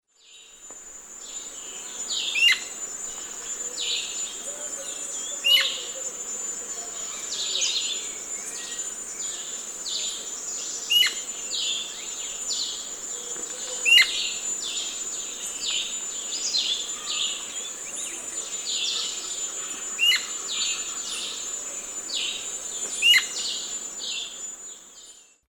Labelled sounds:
Pacific Royal Flycatcher (Onychorhynchus occidentalis)
- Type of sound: song
- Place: Manabí: Río Ayampe, Ecuador
- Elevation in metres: 50